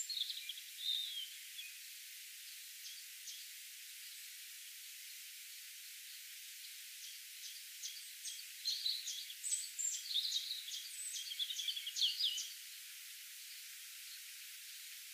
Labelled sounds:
European Robin (Erithacus rubecula)
- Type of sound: song